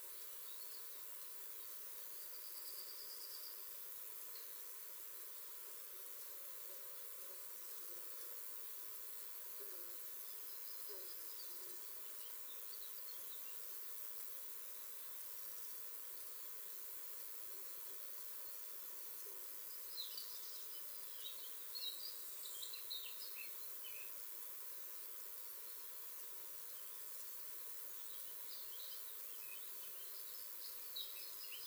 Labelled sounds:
Eurasian Blackcap (Sylvia atricapilla)
- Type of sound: song